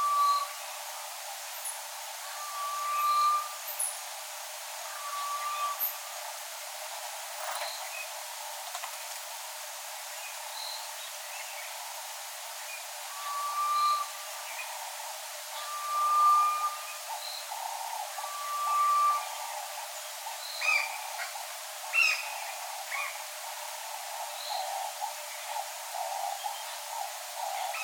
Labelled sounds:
Grey-headed Bushshrike (Malaconotus blanchoti)
- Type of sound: call